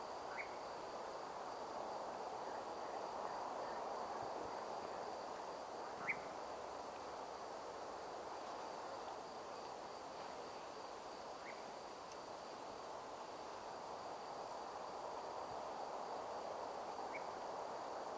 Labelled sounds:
European Nightjar (Caprimulgus europaeus)
- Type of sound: flight call
- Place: Teyran, Hérault, Occitanie, France
- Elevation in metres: 80
- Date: 2022-05-23 22:00